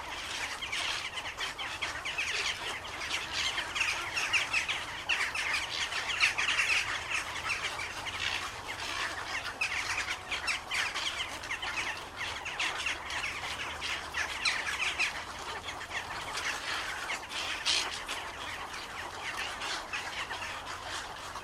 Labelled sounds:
Western Cattle Egret (Bubulcus ibis)
- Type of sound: call